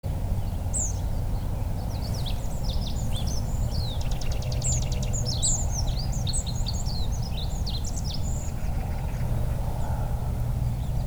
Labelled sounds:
Olive-backed Pipit (Anthus hodgsoni)
- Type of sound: call, song
- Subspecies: yunnanensis
- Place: Yasnoye, gorod Artem, Primorskiy kray, Russian Federation
- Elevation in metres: 20
- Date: 2015-04-22 08:00